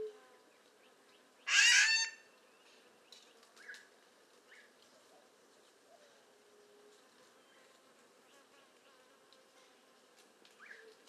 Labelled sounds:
Mexican Cacique (Cassiculus melanicterus)
- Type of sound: call